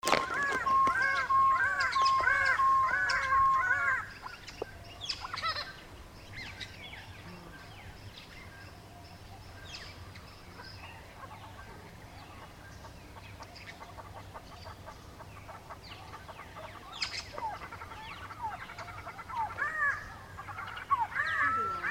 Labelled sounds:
Grey-crowned Babbler (Pomatostomus temporalis)
- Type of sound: call, flight call
- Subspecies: temporalis
- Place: Lockhart River, Lockhart River Aboriginal Shire, Queensland, Australia
- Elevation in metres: 30
- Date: 2018-10-04 07:00
- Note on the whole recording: 5 birds feeding in figs in Lockhart River town centre, the last calls were given in flight